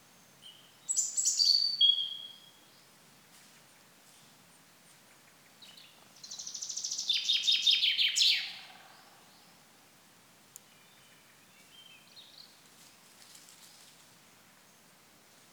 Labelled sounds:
Common Chaffinch (Fringilla coelebs)